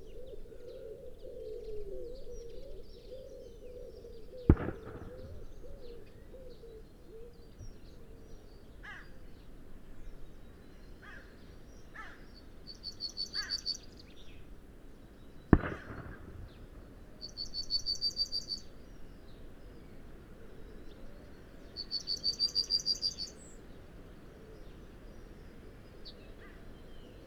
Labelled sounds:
Yellowhammer (Emberiza citrinella)
- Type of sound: song